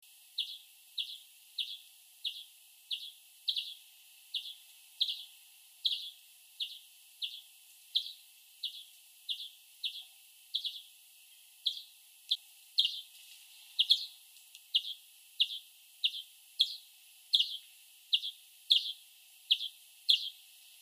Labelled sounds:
European Greenfinch (Chloris chloris)
- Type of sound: begging call, call
- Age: juvenile
- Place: Laarne, East Flanders, Flemish Region, Belgium
- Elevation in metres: 10
- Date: 2013-08-16 09:00
- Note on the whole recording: 3e Broedsel in de tuin, hoge cipressen